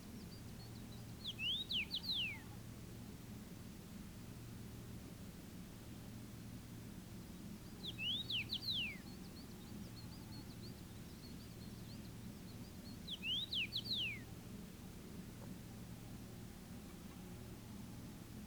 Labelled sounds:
Common Rosefinch (Carpodacus erythrinus)
- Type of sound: song